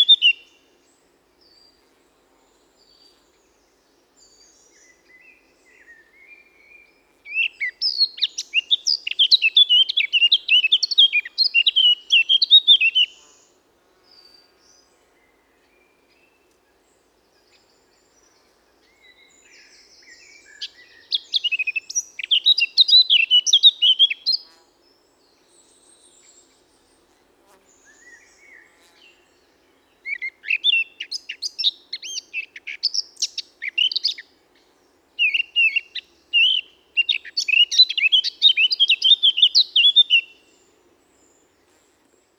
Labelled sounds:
Eurasian Blackcap (Sylvia atricapilla)
- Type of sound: song